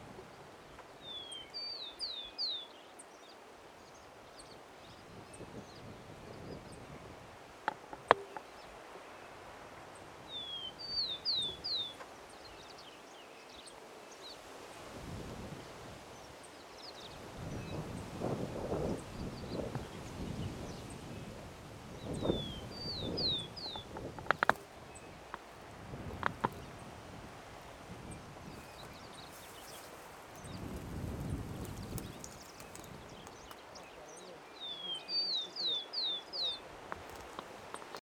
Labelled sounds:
Rufous-collared Sparrow (Zonotrichia capensis)
- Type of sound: song